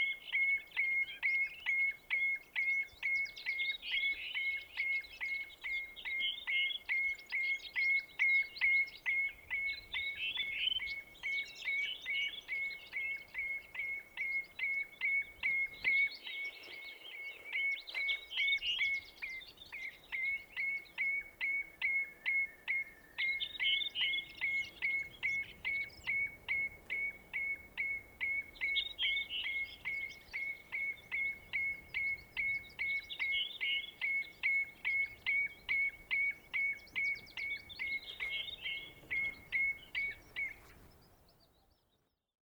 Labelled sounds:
Common Redshank (Tringa totanus)
- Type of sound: call